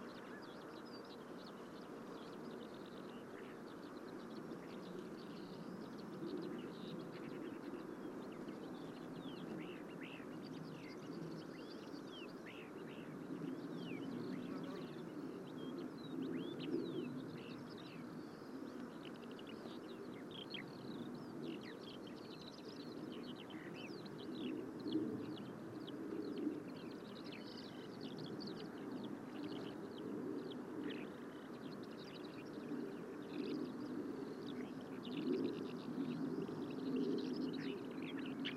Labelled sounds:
Calandra Lark (Melanocorypha calandra)
- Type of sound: song